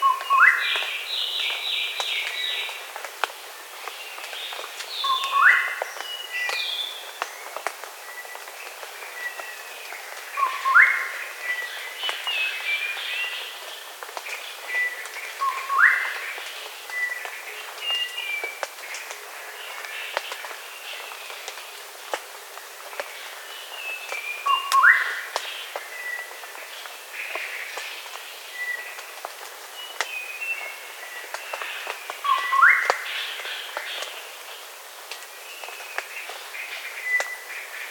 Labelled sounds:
Fülleborn's Boubou (Laniarius fuelleborni)
- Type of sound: call
- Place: Dibililo camp, Mafwemiro forest, Mpwapwa, Dodoma Region, Tanzania
- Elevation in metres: 1972
- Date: 2019-06-03 06:52